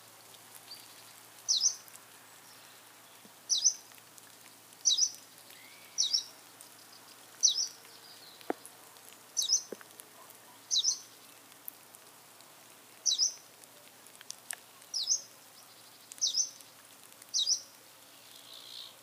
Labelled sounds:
Hume's Leaf Warbler (Phylloscopus humei)
- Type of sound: call
- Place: Quelfes, Olhão, Faro, Portugal
- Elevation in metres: 0
- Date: 2020-11-25 09:30
- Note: High-pass 2500hz Noise-reduction -5db Normalized -6db